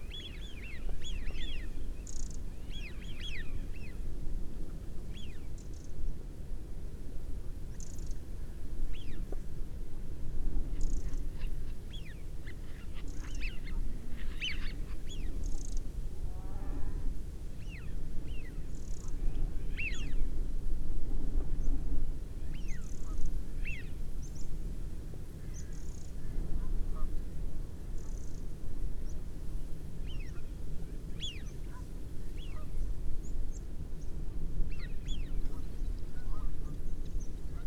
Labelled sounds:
Eurasian Wigeon (Mareca penelope)
- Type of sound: call